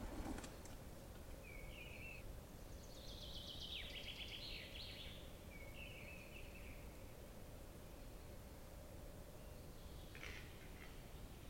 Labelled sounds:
Common Chaffinch (Fringilla coelebs)